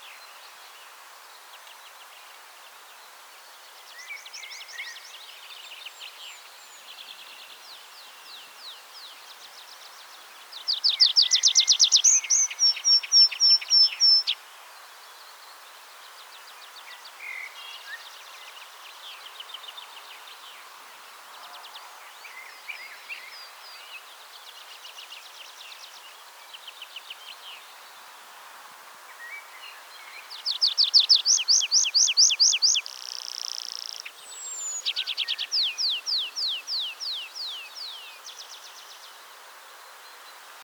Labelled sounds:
Tree Pipit (Anthus trivialis)
- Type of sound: song